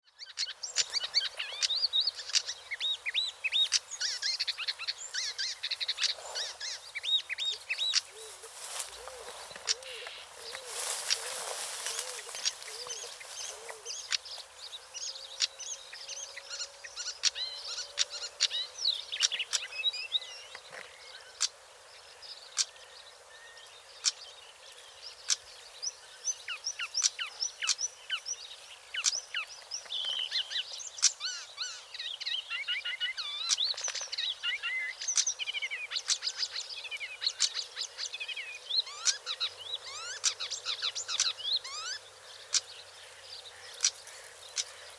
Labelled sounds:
Icterine Warbler (Hippolais icterina)
- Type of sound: song
- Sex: male
- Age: adult
- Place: Chaam, Alphen-Chaam, Noord-Brabant, Netherlands
- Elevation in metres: 10
- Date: 2019-05-12 10:00